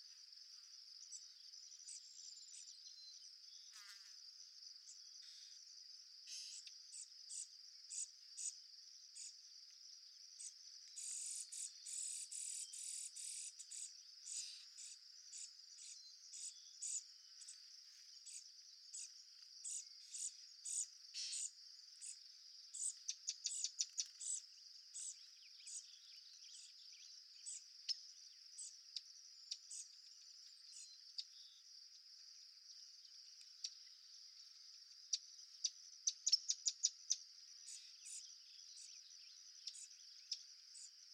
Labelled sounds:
Black-tailed Gnatcatcher (Polioptila melanura)